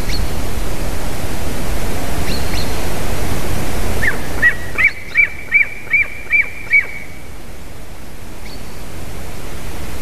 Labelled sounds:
White-tailed Eagle (Haliaeetus albicilla)